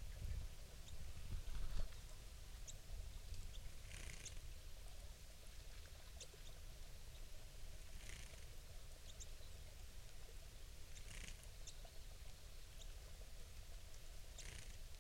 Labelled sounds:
Red Crossbill (Loxia curvirostra)
- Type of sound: call